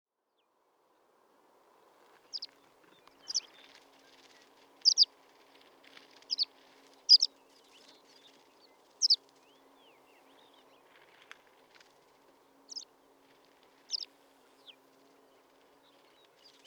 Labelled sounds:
Horned Lark (Eremophila alpestris)
- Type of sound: call
- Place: Nome, Nome Census Area, Alaska, United States
- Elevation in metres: 0
- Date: 2017-06-07 07:48